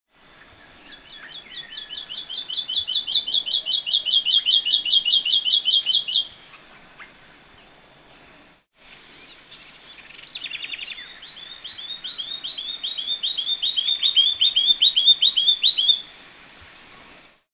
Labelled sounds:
Olivaceous Greenlet (Hylophilus olivaceus)
- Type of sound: song
- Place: Wildsumaco, 5km NW Guagua Sumaco, Napo, Ecuador
- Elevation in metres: 1450
- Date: 2011-01-29 7:00